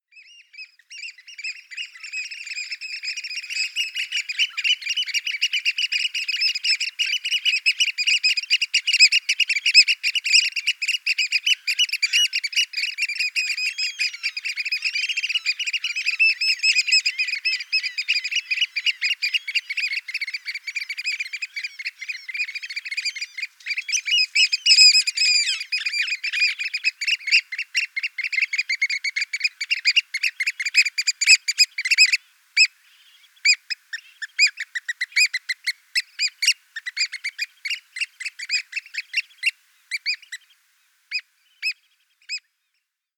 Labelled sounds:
Eurasian Oystercatcher (Haematopus ostralegus)
- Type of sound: flight call, song
- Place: Eidsbotn, Levanger, Nord-Trøndelag, Norway
- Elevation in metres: 0
- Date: 2015-05-19 07:30